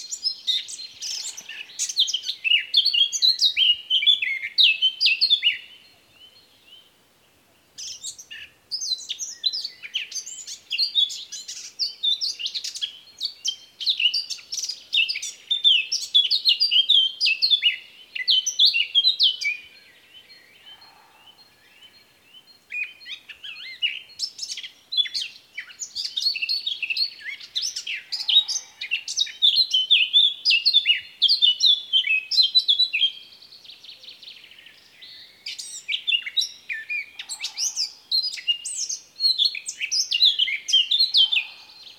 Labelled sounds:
Eurasian Blackcap (Sylvia atricapilla)
- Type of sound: song